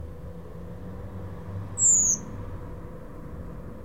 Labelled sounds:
Redwing (Turdus iliacus)
- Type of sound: flight call, nocturnal flight call
- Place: Great Britain (near Hunmanby), North Yorkshire, England, United Kingdom
- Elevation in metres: 60
- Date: 2020-11-06 21:00